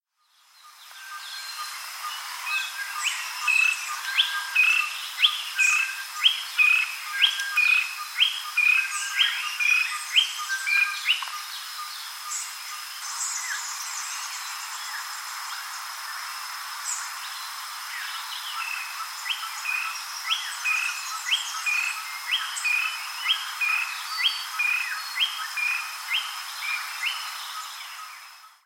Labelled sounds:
Greater Honeyguide (Indicator indicator)
- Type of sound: song
- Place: Port Alfred, Eastern Cape, South Africa
- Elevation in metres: 0
- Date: 2016-11-08 11:32
- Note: Typical "Victor" song by a bird hidden in a small stand of pine trees. Interval between calls shortened